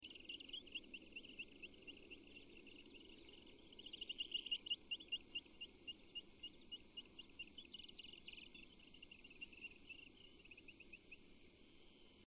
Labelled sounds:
Eurasian Dotterel (Charadrius morinellus)
- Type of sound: song
- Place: Njulla, Abisko, Lappland, Sweden
- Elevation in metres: 800
- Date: 2007-06-23